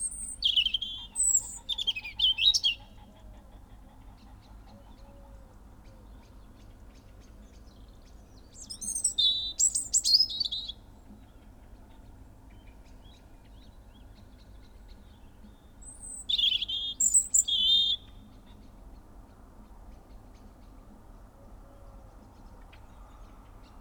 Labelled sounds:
European Robin (Erithacus rubecula)
- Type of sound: song